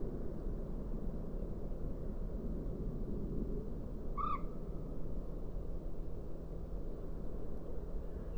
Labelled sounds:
Common Moorhen (Gallinula chloropus)
- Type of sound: call
- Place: Coddstown, Wexford, County Wexford, Ireland
- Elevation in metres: 0
- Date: 2023-12-02 02:00